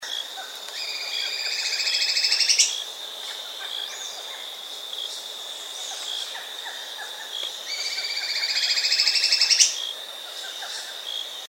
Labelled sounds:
White-throated Spadebill (Platyrinchus mystaceus)
- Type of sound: song
- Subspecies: zamorae
- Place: Pacto Sumaco road, Napo, Ecuador
- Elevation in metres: 1350
- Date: 2001-08-26 06:15